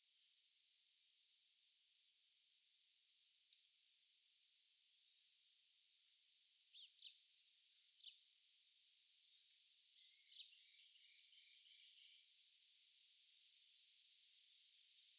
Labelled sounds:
White-crested Tyrannulet (Serpophaga subcristata)
- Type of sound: song